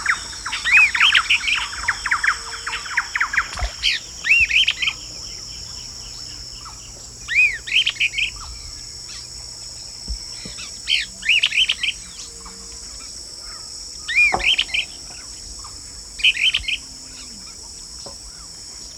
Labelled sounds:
Large Elaenia (Elaenia spectabilis)
- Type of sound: song